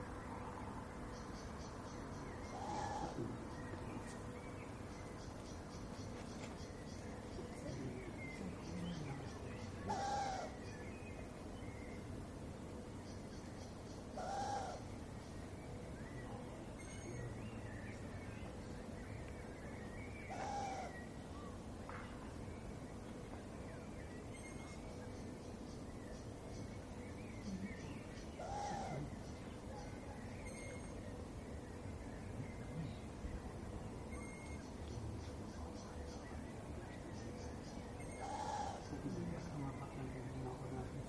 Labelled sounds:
Long-eared Owl (Asio otus)
- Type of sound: begging call, call
- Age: adult, nestling
- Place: Region Hannover (near Uetze), Niedersachsen, Germany
- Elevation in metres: 60
- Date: 2021-06-27 21:55
- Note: Tascam DR-05X – recording not modified. Recorded in the village "Dollbergen" right at the Kindergarten. People how live next to the site were also on the street and we were watching adult and juvenile owls together